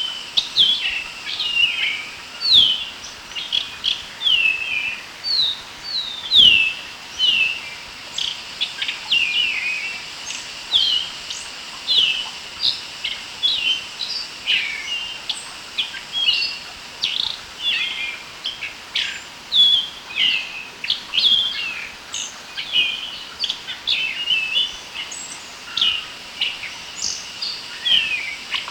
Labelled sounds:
Everett's Thrush (Zoothera everetti)
- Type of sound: song